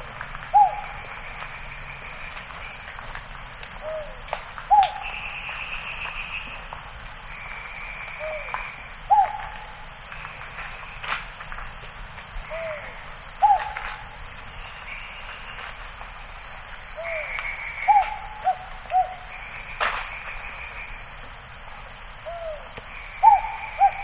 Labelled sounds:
Luzon Hawk-Owl (Ninox philippensis)